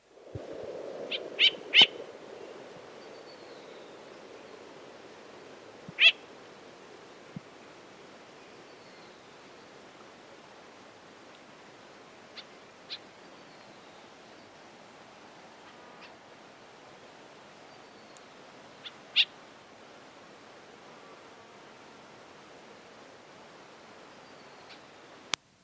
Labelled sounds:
White-breasted Woodswallow (Artamus leucorynchus)
- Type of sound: call
- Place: Kelimutu, Kabupaten Ende, Nusa Tenggara Timur, Indonesia
- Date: 1998-08-26